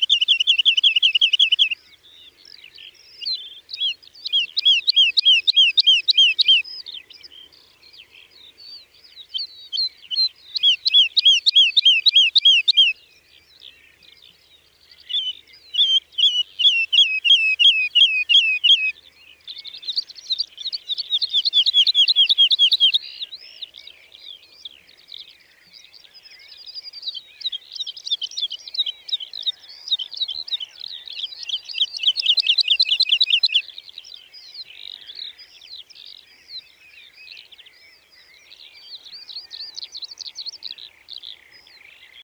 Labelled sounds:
Woodlark (Lullula arborea)
- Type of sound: song